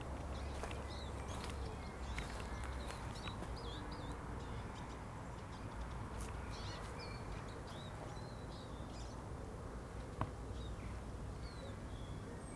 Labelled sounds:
Eurasian Siskin (Spinus spinus)